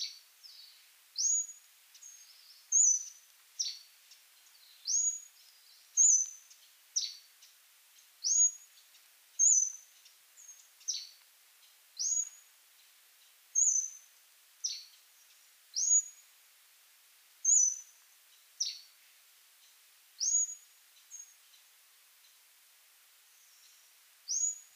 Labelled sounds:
Yellowish Flycatcher (Empidonax flavescens)
- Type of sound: song